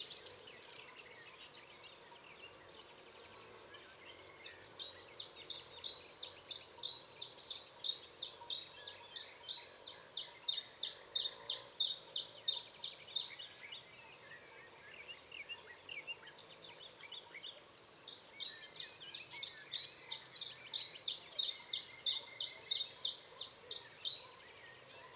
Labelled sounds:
Common Chiffchaff (Phylloscopus collybita)
- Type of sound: song